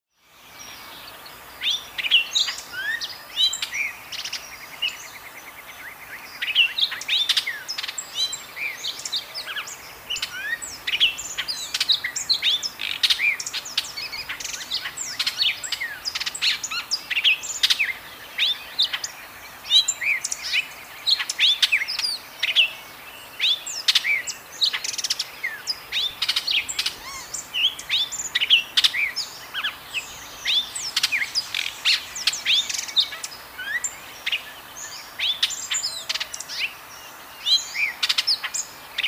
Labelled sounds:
Hooded Oriole (Icterus cucullatus)
- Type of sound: song
- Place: Monument Rd and nearby trails, Tijuana River Valley, San Diego, California, United States
- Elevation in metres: 10
- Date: 2019-06-26 05:30